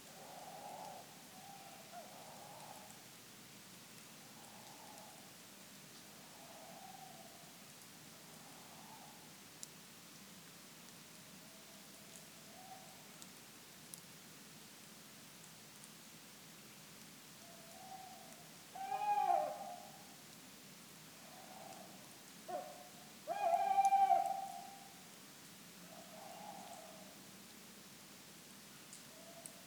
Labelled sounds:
Tawny Owl (Strix aluco)
- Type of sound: song